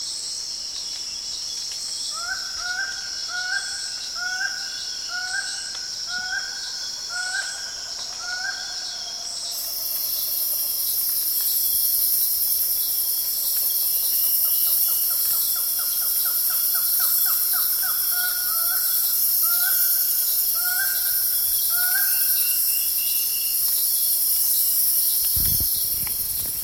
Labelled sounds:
Slaty-backed Forest Falcon (Micrastur mirandollei)
- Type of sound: song
- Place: Lower Rio Caura area, Bolivar 50 -, Venezuela
- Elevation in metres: 100
- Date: 1993-10-30